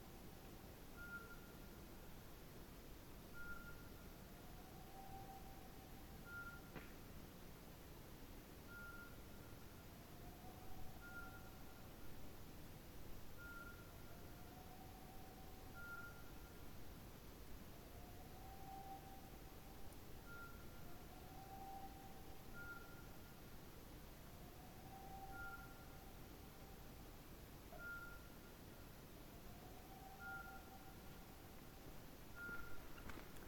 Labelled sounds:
Eurasian Pygmy Owl (Glaucidium passerinum)
- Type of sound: song